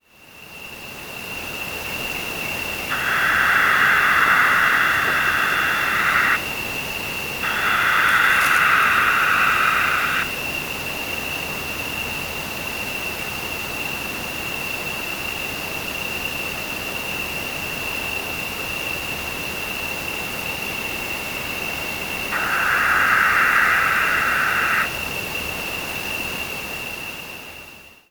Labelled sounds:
Western Barn Owl (Tyto alba)
- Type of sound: call
- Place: Marjal dels Moros (Sagunt), Valencia, Comunidad Valenciana, Spain
- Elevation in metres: 0
- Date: 2020-06-11 00:57